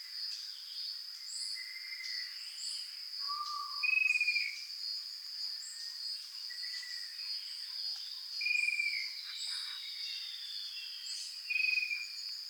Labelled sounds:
White-bellied Pygmy Tyrant (Myiornis albiventris)
- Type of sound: call